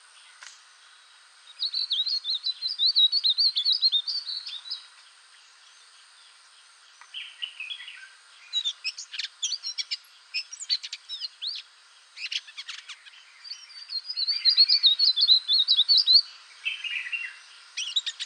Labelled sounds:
Verditer Flycatcher (Eumyias thalassinus)
- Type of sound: song
- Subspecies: thalassinus
- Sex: male
- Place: Pak Sha O, Sai Kung District, New Territories, Hong Kong, China
- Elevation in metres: 70
- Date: 2020-04-14 12:30
- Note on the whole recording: Edge of evergreen broadleaf secondary forest. Normalised, 24dB HP 1kHz 24dB LP 8kHz. Largely a winter visitor to HK, with a few birds such as this one passing through on migration